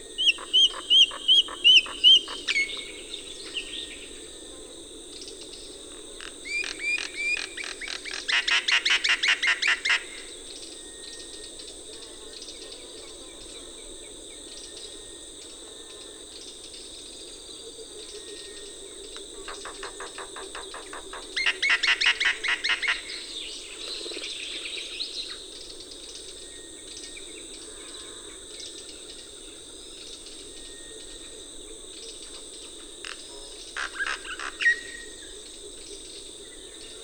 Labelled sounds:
Common Myna (Acridotheres tristis)
- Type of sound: song